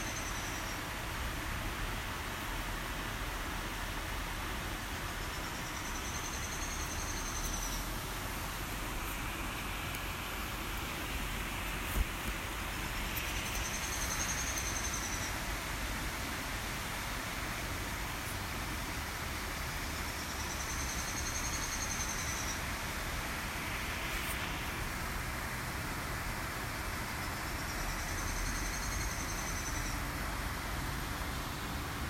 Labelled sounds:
Sharp-tailed Streamcreeper (Lochmias nematura)
- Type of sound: call
- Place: Bioparque Mariposario Bonita Farm, Dosquebradas, Risaralda, Colombia
- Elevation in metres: 1400
- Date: 2019-06-08 17:30